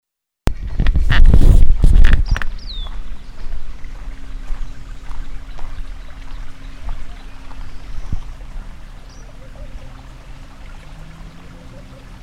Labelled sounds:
Kurrichane Thrush (Turdus libonyana)
- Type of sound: alarm call
- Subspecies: libonyana
- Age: adult
- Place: Ellison AH, City of Tshwane Metropolitan Municipality, Gauteng, South Africa
- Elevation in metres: 1300
- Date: 2013-08-24 10:30